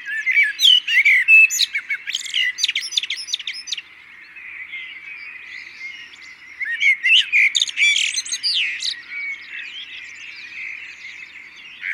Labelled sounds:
Common Blackbird (Turdus merula)
- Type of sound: song